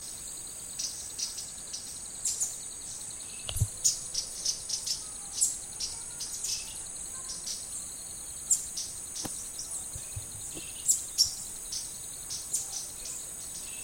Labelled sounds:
Dusky-faced Tanager (Mitrospingus cassinii)
- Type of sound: song
- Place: Peñalosa (Lloró), Chocó, Colombia
- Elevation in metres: 60
- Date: 2014-12-22 15:19
- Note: Dense forest. Just one individual recognized foraging in a mix-flock with Tawny-crested Tanager (Tachyphonus delatrii) individuals